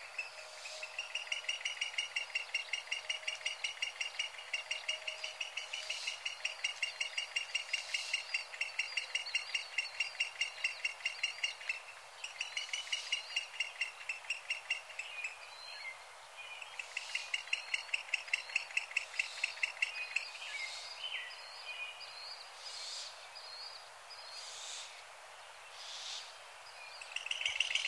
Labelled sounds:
American Barn Owl (Tyto furcata)
- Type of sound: begging call